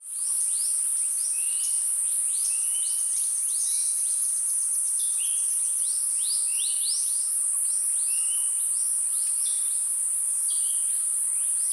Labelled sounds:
Scarlet Minivet (Pericrocotus speciosus)
- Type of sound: subsong
- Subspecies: semiruber
- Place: Bokor National Park, road up to top, Kampot Province, Cambodia
- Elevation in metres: 750
- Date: 2023-02-07 11:30